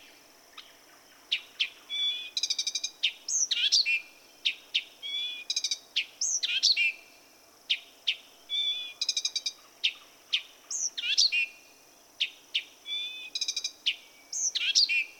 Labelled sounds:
Blyth's Reed Warbler (Acrocephalus dumetorum)